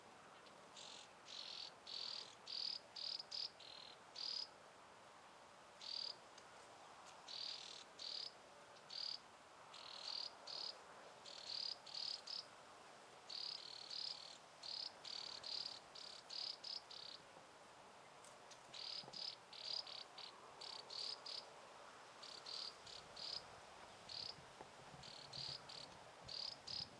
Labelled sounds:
Delicate Prinia (Prinia lepida)
- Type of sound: call
- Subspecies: lepida
- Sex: female, male
- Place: Khafji, Al-Khafji, Eastern Province, Saudi Arabia
- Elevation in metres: 0
- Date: 2021-10-22 07:30
- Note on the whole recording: A pair of Delicate Prinia (P. lepida irakensis) giving a contact call at the Khafji wastewater treatment plant. This represents the first documented observation of this taxon in Saudi Arabia, meaning that both P. gracilis and P. lepida occur in the country